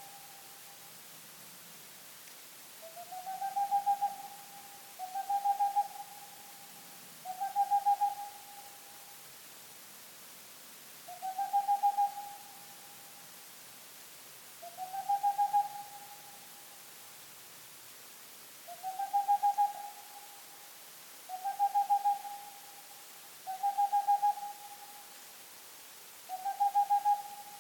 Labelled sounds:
Boreal Owl (Aegolius funereus)
- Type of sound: song